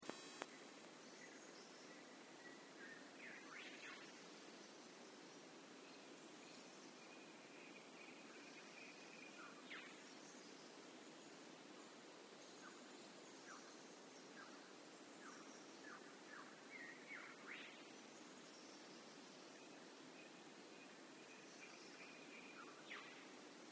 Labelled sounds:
Black-chinned Whistler (Pachycephala mentalis)
- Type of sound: song
- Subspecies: mentalis
- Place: Bacan, northern slope of Mt Sibela c.1250m, North Maluku, Indonesia
- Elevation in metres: 1240
- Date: 2014-09-15 06:20
- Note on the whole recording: Probably the same bird as XC201941